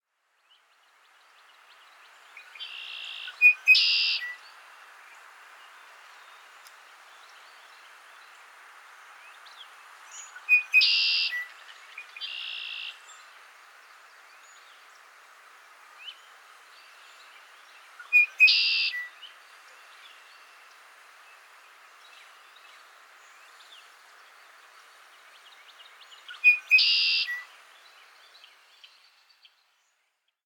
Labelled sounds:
Red-winged Blackbird (Agelaius phoeniceus)
- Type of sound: song
- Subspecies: phoeniceus
- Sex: male
- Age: adult
- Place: Skidaway Island, Chatham County, GA USA, United States
- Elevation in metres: 0
- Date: 2021-04-10 08:30
- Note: Among the ordinary buzzy sounds of this species is a clear whistled song. In spite of the abundance of this species here, I don't recall hearing it, or at least listening for it in the past